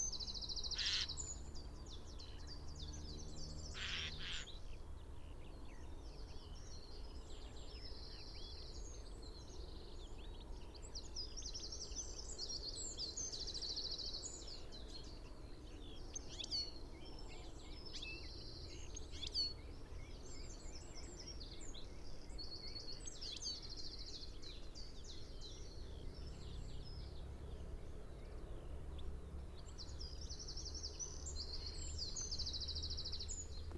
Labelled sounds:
Eurasian Jay (Garrulus glandarius)
- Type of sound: call